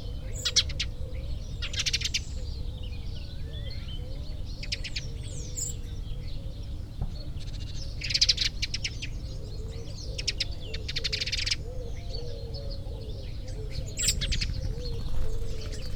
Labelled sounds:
Eurasian Tree Sparrow (Passer montanus)
- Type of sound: call